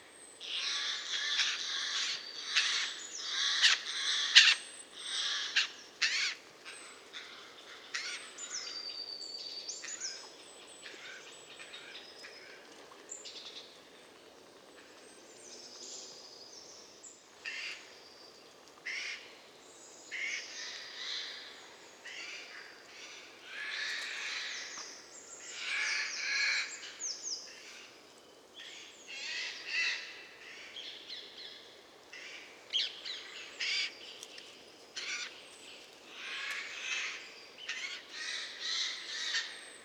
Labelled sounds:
Eurasian Jay (Garrulus glandarius)
- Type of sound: call, flight call, various calls
- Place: Ville-d'Avray, Hauts-de-Seine, Île-de-France, France
- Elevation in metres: 130
- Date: 2020-03-27 05:00